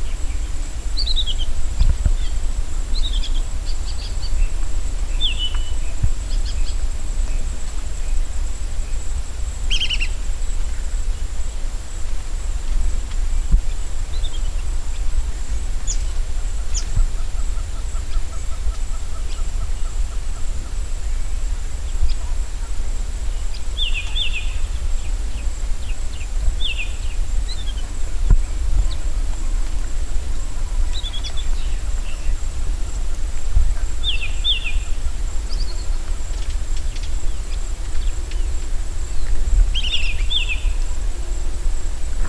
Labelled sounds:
Red-backed Mousebird (Colius castanotus)